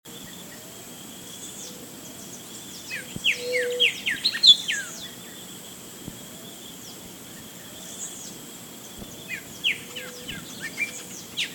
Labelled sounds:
Olivaceous Saltator (Saltator olivascens)
- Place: Isla de Tierra Bomba, Colombia
- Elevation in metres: 100
- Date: 1996-01-08